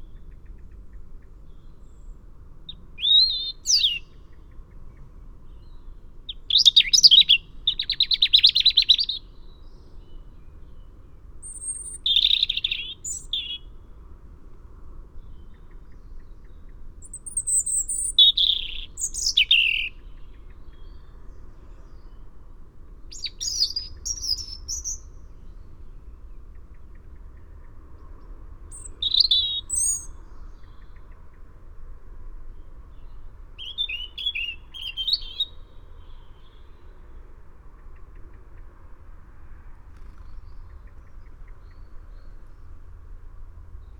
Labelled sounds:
European Robin (Erithacus rubecula)
- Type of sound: song